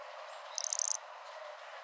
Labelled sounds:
Mistle Thrush (Turdus viscivorus)
- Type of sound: flight call
- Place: Savigny-sur-Orge, Essonne, Île-de-France, France
- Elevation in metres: 90
- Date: 2019-07-04 16:22